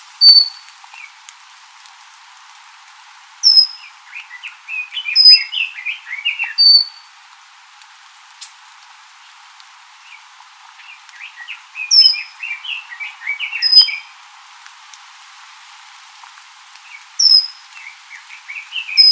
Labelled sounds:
Pygmy Cupwing (Pnoepyga pusilla)
- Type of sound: song